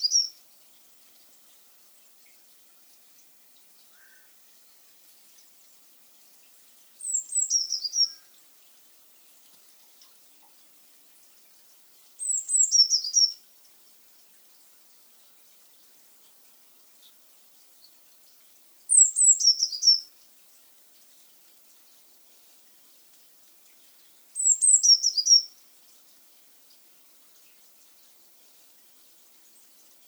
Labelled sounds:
Eurasian Blue Tit (Cyanistes caeruleus)
- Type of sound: song